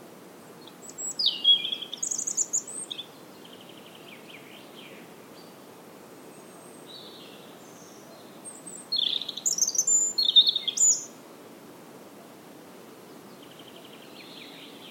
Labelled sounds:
European Robin (Erithacus rubecula)
- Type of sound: song